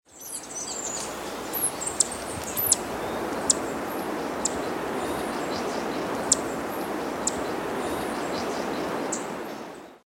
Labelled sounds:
Tropical Parula (Setophaga pitiayumi)
- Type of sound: call
- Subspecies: alarum
- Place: Napo: 'Cabañas San Isidro', 1-2 km SW Cosanga, Ecuador
- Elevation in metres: 2050
- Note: Moore et al. 2013: Bird Sounds of Ecuador DVD Looped